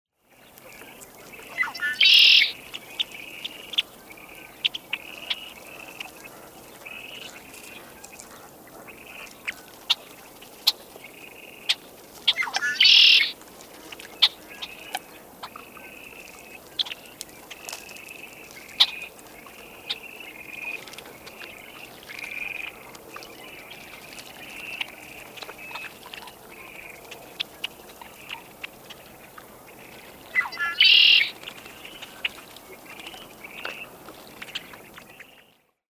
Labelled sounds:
Red-winged Blackbird (Agelaius phoeniceus)
- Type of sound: call, song
- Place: Lake Balmorhea, Reeves, Texas, United States
- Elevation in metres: 950
- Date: 2018-02-17 08:22